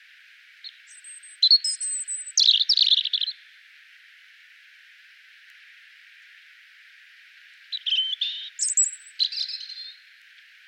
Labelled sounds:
European Robin (Erithacus rubecula)
- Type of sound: song
- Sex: male
- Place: Bardu, Troms, Norway
- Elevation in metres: 70
- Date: 2006-05-08 22:00